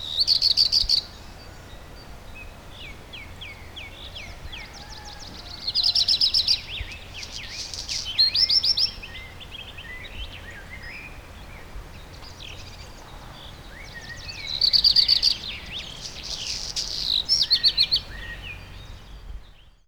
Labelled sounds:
Black Redstart (Phoenicurus ochruros)
- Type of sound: song